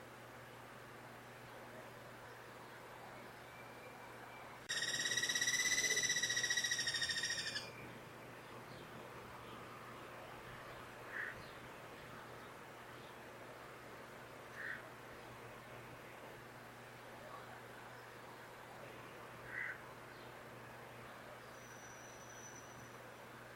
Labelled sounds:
Guira Cuckoo (Guira guira)
- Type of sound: song